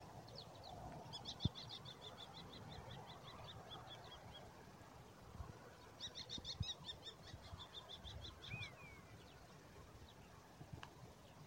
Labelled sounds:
Common Kestrel (Falco tinnunculus)
- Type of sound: call
- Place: Kupina, Općina Oprisavci, Brodsko-posavska županija, Croatia
- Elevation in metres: 80
- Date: 2020-10-24 10:00